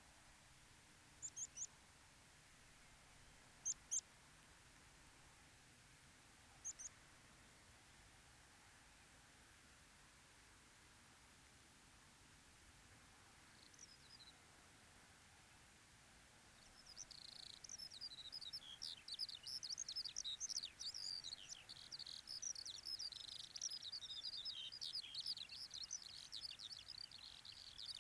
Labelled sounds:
Eurasian Skylark (Alauda arvensis)